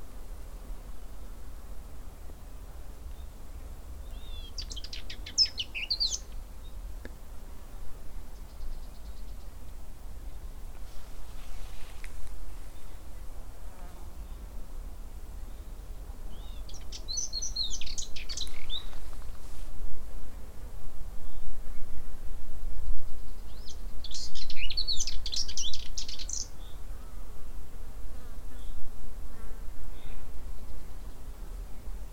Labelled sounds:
Eastern Subalpine Warbler (Curruca cantillans)
- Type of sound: song